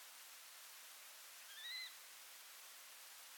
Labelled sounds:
Little Grebe (Tachybaptus ruficollis)
- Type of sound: nocturnal flight call
- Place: Arrondissement de Chinon (near Savigné-sur-Lathan), Indre-et-Loire, Centre-Val de Loire, France
- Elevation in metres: 90
- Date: 2022-03-09 23:30